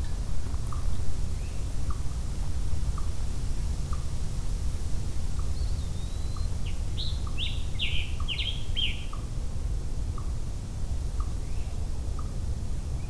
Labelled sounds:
Scarlet Tanager (Piranga olivacea)
- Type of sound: song